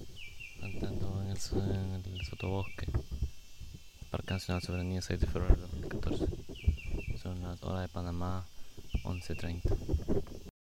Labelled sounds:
Green Shrike-Vireo (Vireolanius pulchellus)
- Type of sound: song